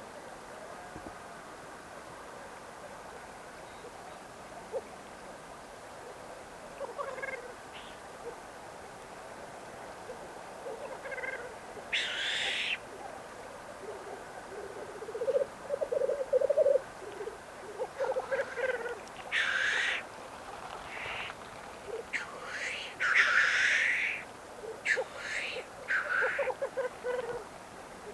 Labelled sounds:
Black Grouse (Lyrurus tetrix)